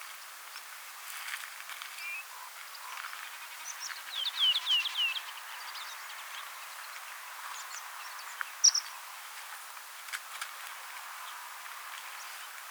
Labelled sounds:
Meadow Pipit (Anthus pratensis)